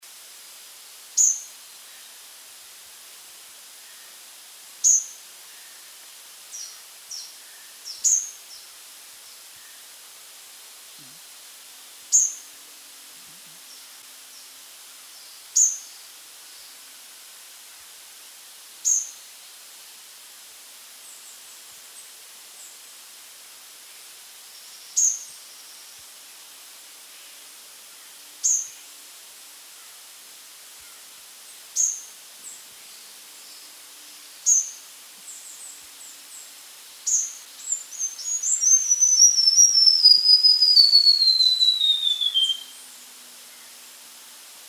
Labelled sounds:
White-rimmed Warbler (Myiothlypis leucoblephara)
- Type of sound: call, song
- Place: Itatiaia National Park. Agulhas Negras road, Brazil
- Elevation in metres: 2100
- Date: 1997-06-18 07:26